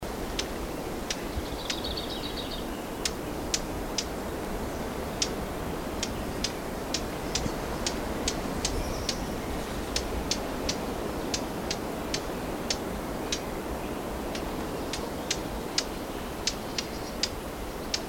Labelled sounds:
Lesser Whitethroat (Curruca curruca)
- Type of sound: call
- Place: Hallands Väderö, Sweden
- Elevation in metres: 5
- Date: 2020-05-15 13:40